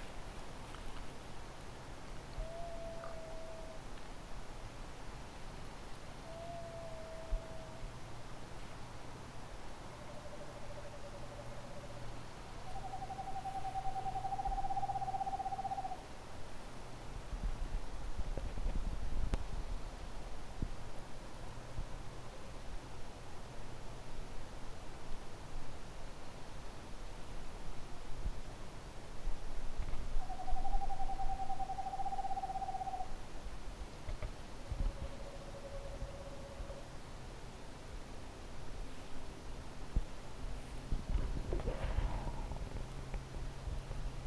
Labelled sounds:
Eastern Screech Owl (Megascops asio)
- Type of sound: song